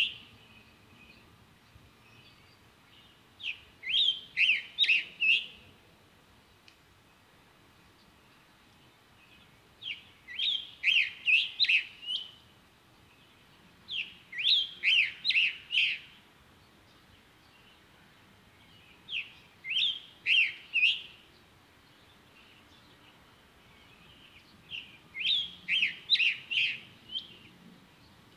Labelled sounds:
Scarlet Tanager (Piranga olivacea)
- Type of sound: song